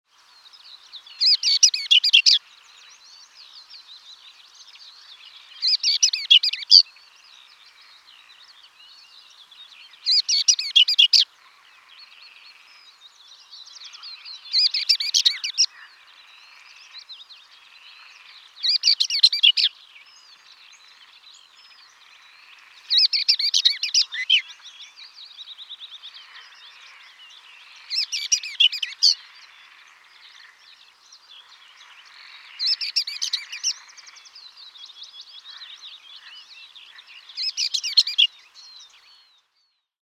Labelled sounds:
Common Whitethroat (Curruca communis)
- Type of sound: aberrant, song
- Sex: male
- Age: adult
- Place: Gmina Baranów (near Baranów), powiat grodziski, Mazowieckie, Poland
- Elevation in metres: 90
- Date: 2022-06-12 06:00
- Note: Unusual